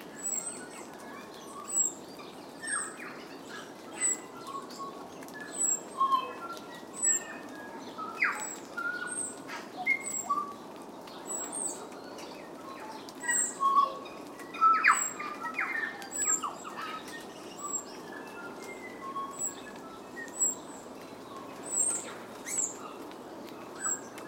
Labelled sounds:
Tui (Prosthemadera novaeseelandiae)
- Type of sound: song